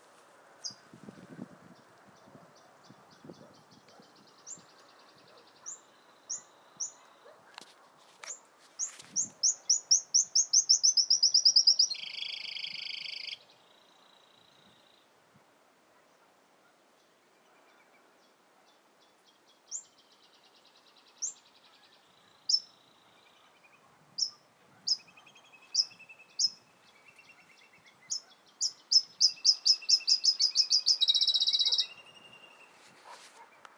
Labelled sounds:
Knysna Warbler (Bradypterus sylvaticus)
- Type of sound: song